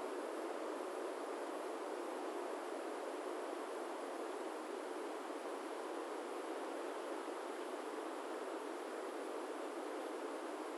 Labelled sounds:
Tawny Owl (Strix aluco)
- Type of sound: call